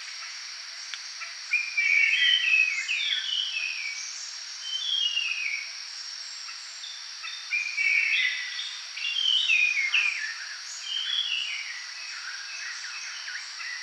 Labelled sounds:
Mangrove Blue Flycatcher (Cyornis rufigastra)